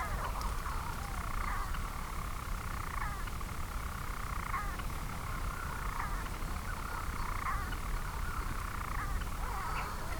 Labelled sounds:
Manx Shearwater (Puffinus puffinus)